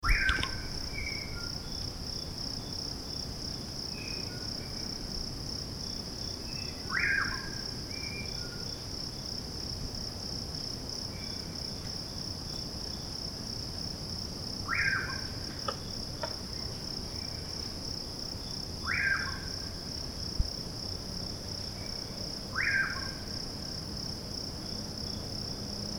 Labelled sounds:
Pauraque (Nyctidromus albicollis)
- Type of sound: song
- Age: adult
- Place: São Paulo, São Paulo, São Paulo, Brazil
- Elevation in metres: 800
- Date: 2021-02-24 23:00
- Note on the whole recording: Two birds were calling on Chapel School property. Recorded with Zoom H1N Handy Recorder